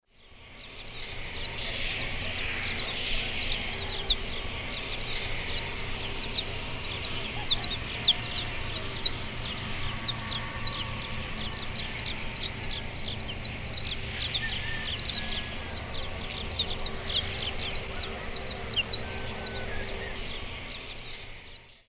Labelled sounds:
Saffron Finch (Sicalis flaveola)
- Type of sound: song
- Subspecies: valida
- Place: Tumbes: Tumbes, Peru
- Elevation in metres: 4